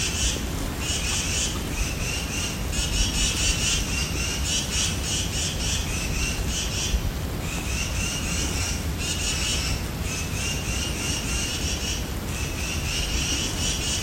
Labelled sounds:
Tufted Titmouse (Baeolophus bicolor)
- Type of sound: alarm call